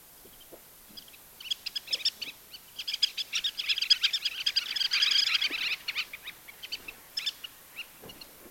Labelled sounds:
Black-winged Pratincole (Glareola nordmanni)
- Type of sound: flight call
- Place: Besh Barmag, Azerbaijan
- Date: 2012-04-17